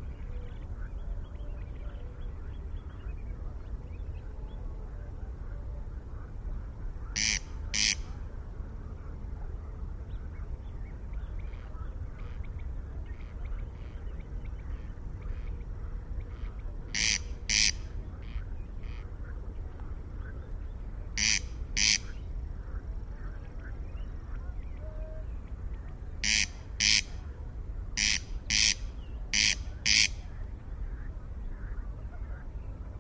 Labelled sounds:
Corn Crake (Crex crex)
- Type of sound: song